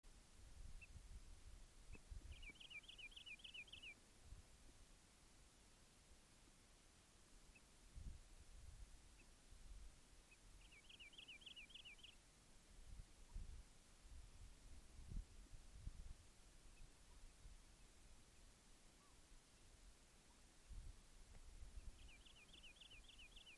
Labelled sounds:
Wood Sandpiper (Tringa glareola)
- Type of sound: song
- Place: Inbhir Nis, Na Gàidhealtachd, Scotland, United Kingdom
- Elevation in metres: 30
- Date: 2019-05-07 08:30
- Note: Adult bird displaying and singing in flight over its breeding bog